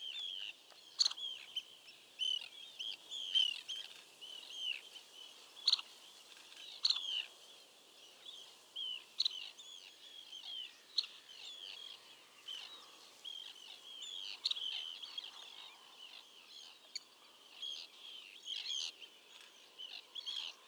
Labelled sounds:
Red-necked Phalarope (Phalaropus lobatus)